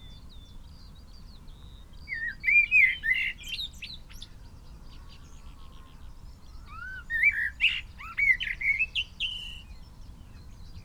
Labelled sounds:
Common Blackbird (Turdus merula)